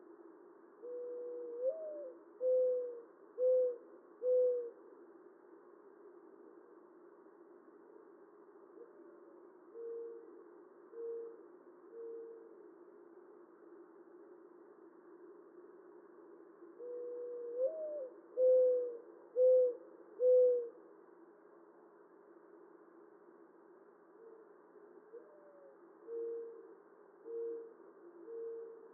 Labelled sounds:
Mourning Dove (Zenaida macroura)